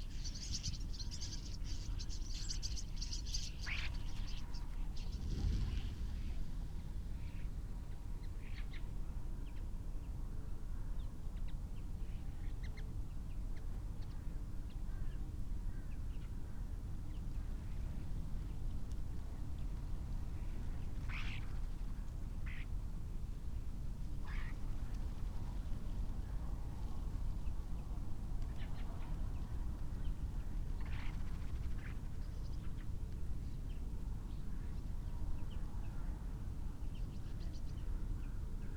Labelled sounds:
Common Starling (Sturnus vulgaris)